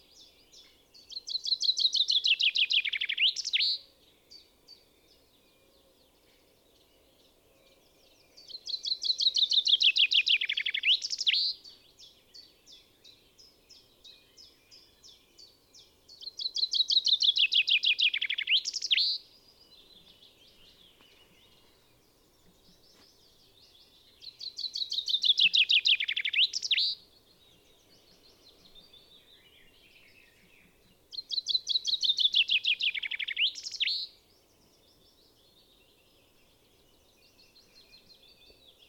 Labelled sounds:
Common Chaffinch (Fringilla coelebs)
- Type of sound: song
- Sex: male
- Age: adult
- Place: Mons, Hainaut, Wallonie, Belgium
- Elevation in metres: 60
- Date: 2020-05-17 08:30
- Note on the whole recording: HP Filter 500Hz, -6dB. Telinga Pro 5 + Mixpre 3